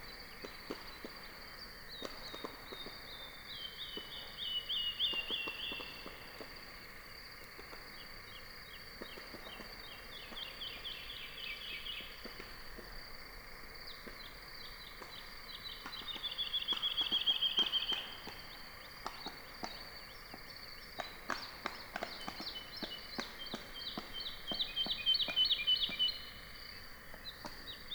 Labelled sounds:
European Nightjar (Caprimulgus europaeus)